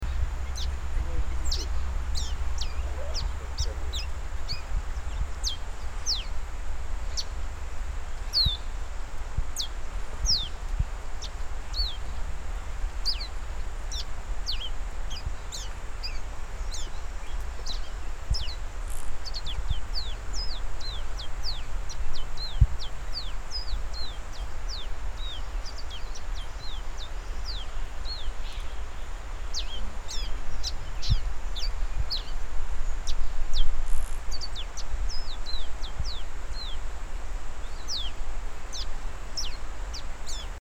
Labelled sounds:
Ruddy-breasted Seedeater (Sporophila minuta)
- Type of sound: song?
- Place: Along road between Puerto Boyaca and Medellin, above the Rio Cocona, Colombia
- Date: 2008-02-06 10:20
- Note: Lovely bird, sings a bit faster sometimes, but could not get a rec. of that